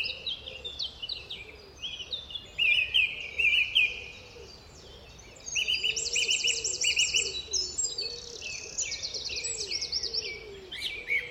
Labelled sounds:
Song Thrush (Turdus philomelos)
- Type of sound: song